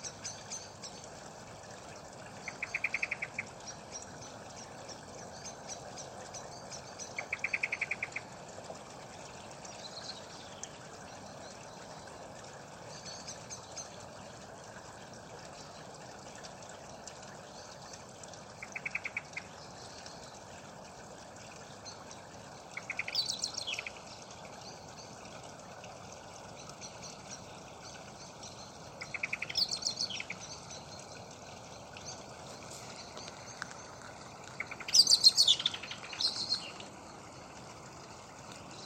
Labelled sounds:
Common Blackbird (Turdus merula)
- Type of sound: alarm call